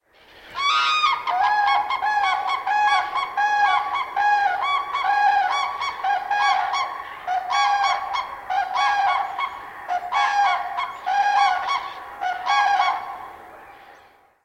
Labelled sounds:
Common Crane (Grus grus)
- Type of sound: call
- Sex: female, male
- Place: Vuontee, Laukaa, Central Finland, Finland
- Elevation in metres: 90
- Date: 2011-05-11 06:30